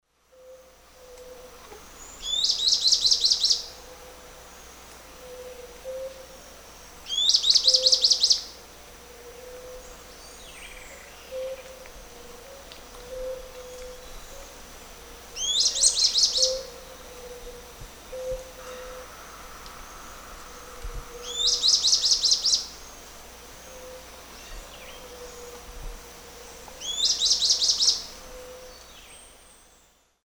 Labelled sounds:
Bran-colored Flycatcher (Myiophobus fasciatus)
- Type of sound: call
- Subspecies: crypterythrus
- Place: Los Ríos: Jauneche, Ecuador
- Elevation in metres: 70